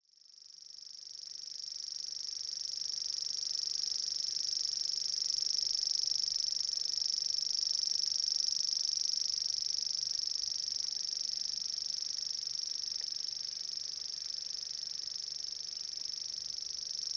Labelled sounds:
Common Grasshopper Warbler (Locustella naevia)
- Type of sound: song
- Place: Lelystad, Lelystad, Flevoland, Netherlands
- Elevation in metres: 0
- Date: 2022-06-24 1:15